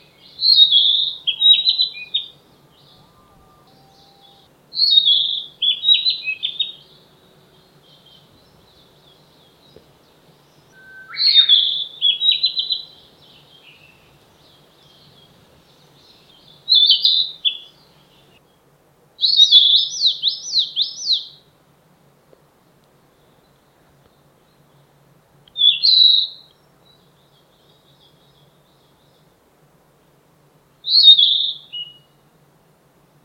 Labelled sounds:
Narcissus Flycatcher (Ficedula narcissina)
- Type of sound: song
- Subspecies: narcissina
- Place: Lake Furen (site 3) Hokkaido, Japan
- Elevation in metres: 20
- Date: 2019-06-08 15:30
- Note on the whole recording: Narcissus Flycatchers are very vocal in their breeding grounds and are noted to have a very varied song. They are also noted to practice mimicry. We heard a variety of songs, often repeated every 4-5 seconds. Some songs can last 6-7 seconds. The common song lasts 2-3 seconds. This is a recording of the commonest song we heard and it can be rendered full or partial. In addition there was interspersed a less common 'monotonous' song that be repeated a variable number of times